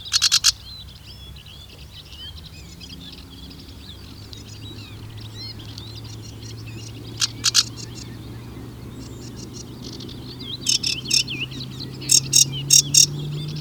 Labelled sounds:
Sedge Warbler (Acrocephalus schoenobaenus)